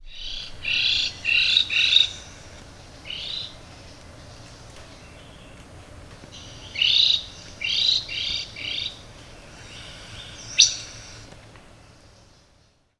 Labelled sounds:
Buff-breasted Babbler (Pellorneum tickelli)
- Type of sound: alarm call
- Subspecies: tickelli
- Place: Tham Jia Substation, Khlong Saeng Wildlife Sanctuary, Suratthani Province, Thailand
- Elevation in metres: 140
- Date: 2016-02-14 09:25